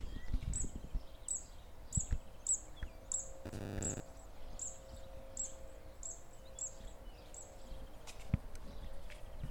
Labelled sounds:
Zitting Cisticola (Cisticola juncidis)
- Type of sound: flight call
- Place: Tarragonès (near Cambrils), Tarragona, Catalunya, Spain
- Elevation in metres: 30
- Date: 2020-05-15 09:00